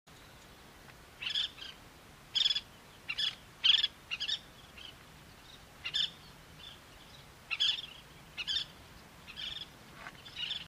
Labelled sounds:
Collared Pratincole (Glareola pratincola)
- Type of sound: alarm call
- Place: cerca de Chipiona, cádiz, andalucía, Spain
- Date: 2015-06-20
- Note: Canasteras alarmadas por nuestra presencia anidando en un barbecho